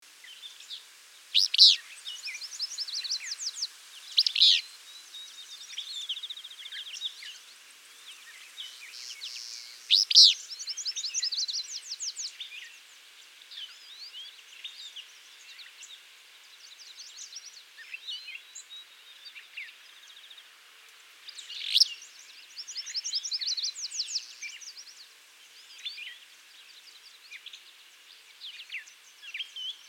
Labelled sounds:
Willow Flycatcher (Empidonax traillii)
- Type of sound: song
- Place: Grey Cloud Dunes SNA, Washington, Minnesota, United States
- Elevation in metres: 220
- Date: 2013-05-25 8:57
- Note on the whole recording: several vocalization types represented in this recording: